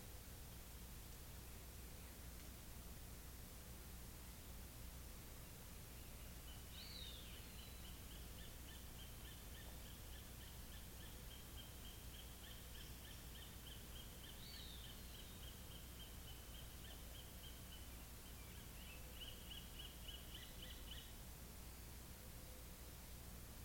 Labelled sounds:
Roadside Hawk (Rupornis magnirostris)